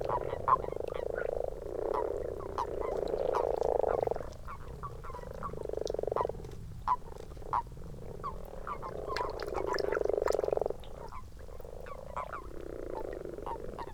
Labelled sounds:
Common Frog (Rana temporaria)
- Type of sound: advertisement call